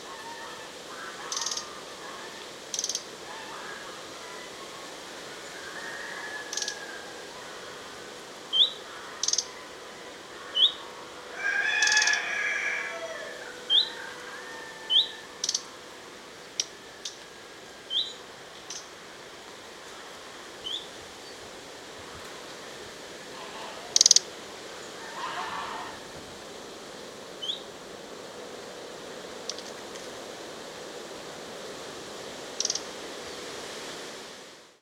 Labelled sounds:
Red-breasted Flycatcher (Ficedula parva)